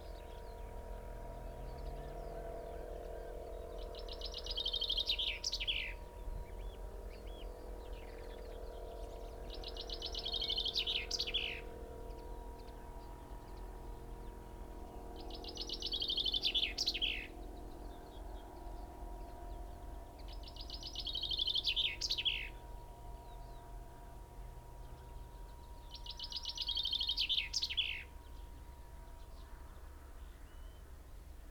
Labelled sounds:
Common Chaffinch (Fringilla coelebs)